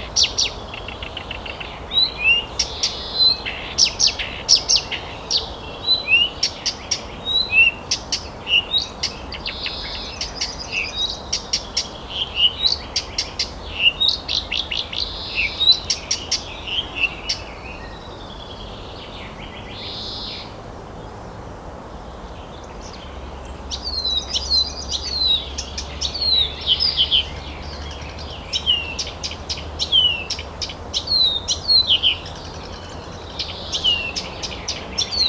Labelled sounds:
Blyth's Reed Warbler (Acrocephalus dumetorum)
- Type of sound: song